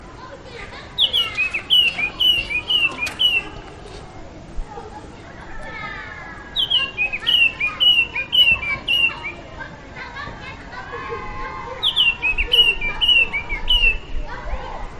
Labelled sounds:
White-browed Scrub Robin (Cercotrichas leucophrys)
- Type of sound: song
- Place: Kolwezi, Kolwezi, Katanga, Congo (Democratic Republic)
- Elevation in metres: 1500
- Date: 2017-11-15 17:30
- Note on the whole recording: Recording amplified and cut at the start and end. No filtering. Rural/residential scrub habitat. Bird was perched about 10 feet above ground on an exposed branch